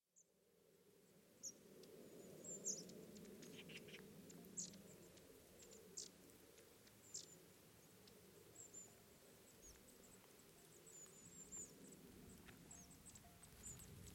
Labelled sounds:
Silver-throated Bushtit (Aegithalos glaucogularis)
- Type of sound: call
- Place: Lingshan, Mentougou, Beijing Shi, China
- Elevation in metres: 1600
- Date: 2018-01-01 12:30